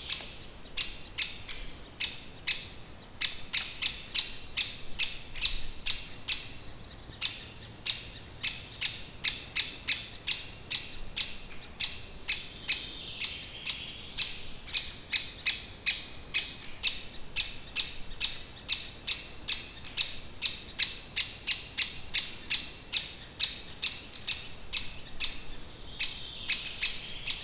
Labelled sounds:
Great Spotted Woodpecker (Dendrocopos major)